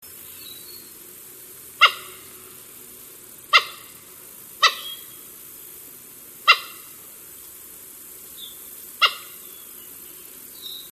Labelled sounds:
Common Gallinule (Gallinula galeata)
- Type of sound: call
- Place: Potato Creek, SC, United States
- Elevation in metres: 22
- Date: 2006-11-01 12:30
- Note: series of calls